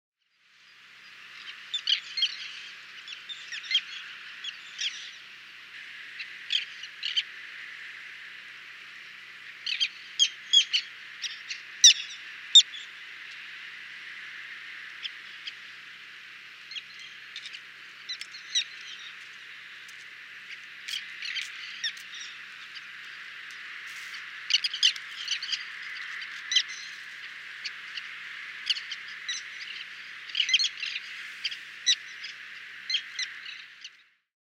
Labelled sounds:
Roseate Tern (Sterna dougallii)
- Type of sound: call
- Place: Nago harbour, Okinawa, Japan
- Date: 2015-05-27 16:30